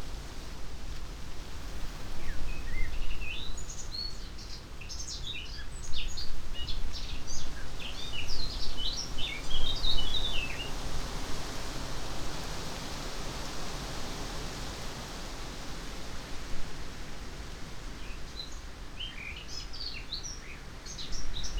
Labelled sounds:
Eurasian Blackcap (Sylvia atricapilla)